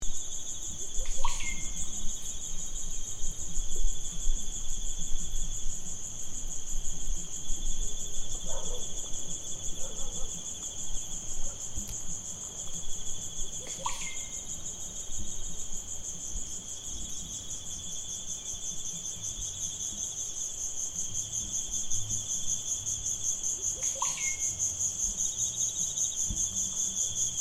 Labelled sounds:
Russet-backed Oropendola (Psarocolius angustifrons)
- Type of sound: song
- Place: Andes, Heliconia, Antioquia, Colombia
- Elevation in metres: 1900
- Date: 2017-07-02 07:30
- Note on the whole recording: I observed a small group on forest interior at subcanopy in a fruiting tree. Recoriding distance was 10 meters